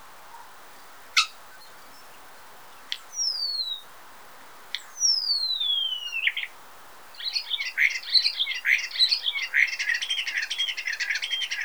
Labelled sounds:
Common Starling (Sturnus vulgaris)